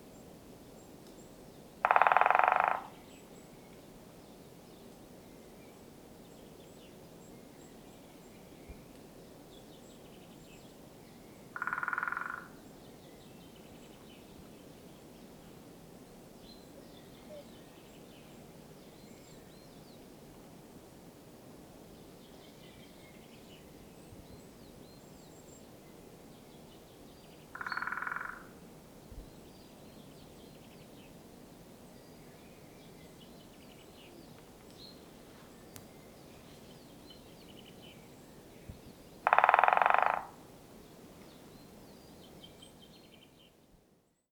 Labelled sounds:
Great Spotted Woodpecker (Dendrocopos major)
- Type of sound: drumming